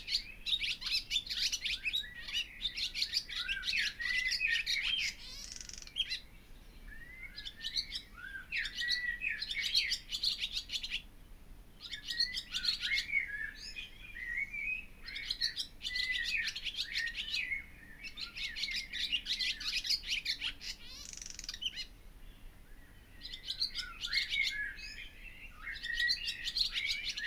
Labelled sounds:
Barn Swallow (Hirundo rustica)
- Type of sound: song